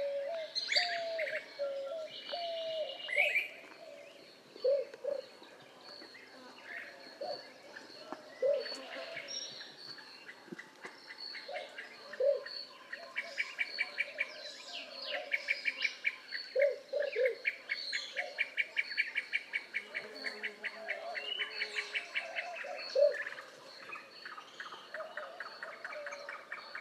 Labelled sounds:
Russet-crowned Motmot (Momotus mexicanus)
- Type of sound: call